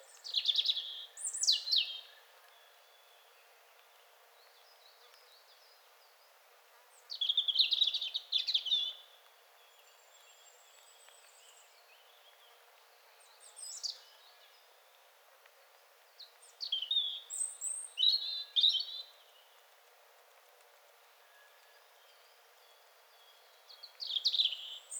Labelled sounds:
European Robin (Erithacus rubecula)
- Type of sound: song
- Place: Vöhl-Herzhausen (near Vöhl), Kassel, Hessen, Germany
- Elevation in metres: 300
- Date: 2020-05-19 14:00